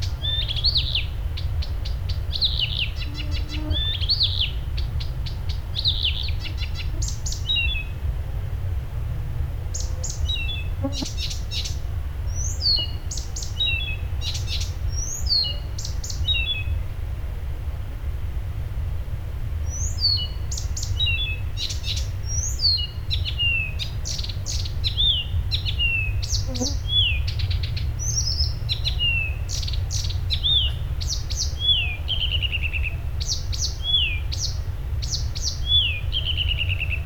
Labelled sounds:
Blyth's Reed Warbler (Acrocephalus dumetorum)
- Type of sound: song